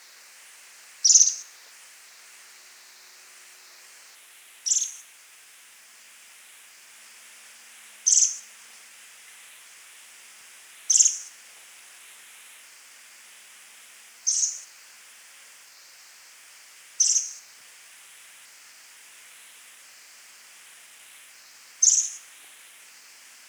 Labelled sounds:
Ochre-breasted Foliage-gleaner (Anabacerthia lichtensteini)
- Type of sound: call
- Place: Praia do Abraão, Ilha Grande, Angra dos Reis, Rio de Janeiro, Brazil
- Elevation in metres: 720
- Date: 1997-06-11 11:20